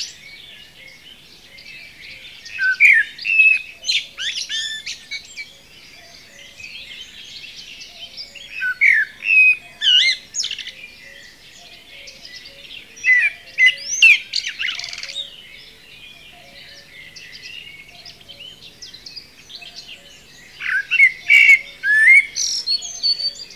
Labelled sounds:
Common Blackbird (Turdus merula)
- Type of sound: song